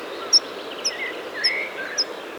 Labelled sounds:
Tree Pipit (Anthus trivialis)
- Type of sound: call
- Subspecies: trivialis
- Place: Wundertshausen, Nordrhein-Westfalen, Germany
- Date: 2012-06-27